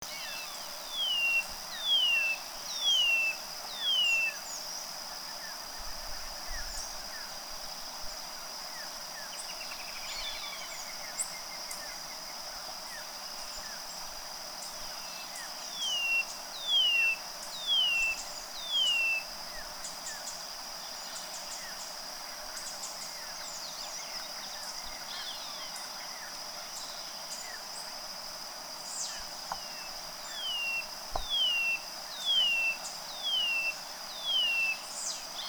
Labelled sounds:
White-bellied Seedeater (Sporophila leucoptera)
- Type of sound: song
- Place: Prado, Bahia, Brazil
- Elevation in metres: 60
- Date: 2017-04-29 07:00